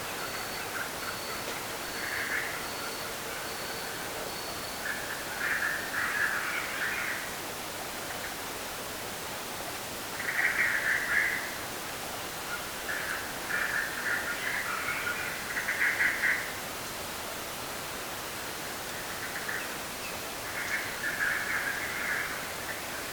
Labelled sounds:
Little Greenbul (Eurillas virens)
- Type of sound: song